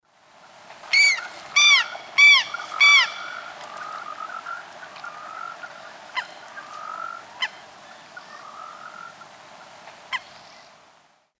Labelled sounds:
Andean Gull (Chroicocephalus serranus)
- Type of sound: flight call
- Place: Cotopaxi: Laguna de Limpiopungo, Ecuador
- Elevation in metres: 3850